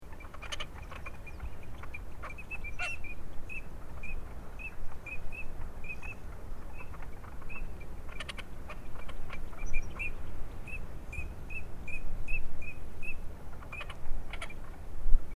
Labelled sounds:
Eurasian Teal (Anas crecca)
- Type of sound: call
- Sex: female, male
- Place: Pier (near Virkie), Shetland Islands, Scotland, United Kingdom
- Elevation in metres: 0
- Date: 2020-11-25 08:00
- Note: Calls from males and females in small flock on freshwater pool at dawn